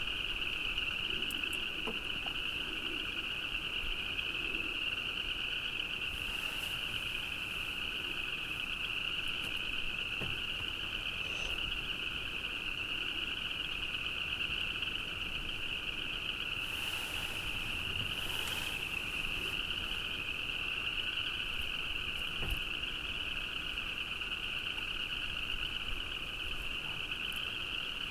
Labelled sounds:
New Jersey Chorus Frog (Pseudacris kalmi)
- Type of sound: advertisement call
- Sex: male
- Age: adult
- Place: Bombay Hook NWR, Kent, Delaware, United States
- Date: 2012-03-04 18:20
- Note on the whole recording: Large chorus. This species is sometimes classified as part of Midland chorus frog (P. triseriata), but not in this taxonomy. I can confirm that these do not exist much north of New Jersey, in Southeast New York for example. I also noticed at this site that spring peepers (P. crucifer) were much more common and widespread, and that the two species did not seem to call together